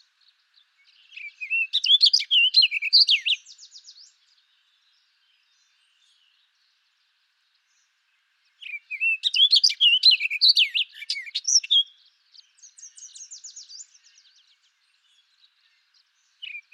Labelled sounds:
Baltimore Oriole (Icterus galbula)
- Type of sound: dawn song